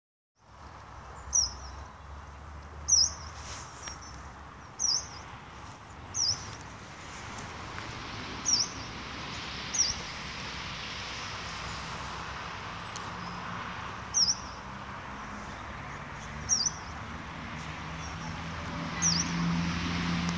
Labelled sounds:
Yellow-browed Warbler (Phylloscopus inornatus)
- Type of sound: call
- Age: juvenile
- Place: Manor Way (near Berrow), Somerset, England, United Kingdom
- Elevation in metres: 10
- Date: 2018-10-17 11:00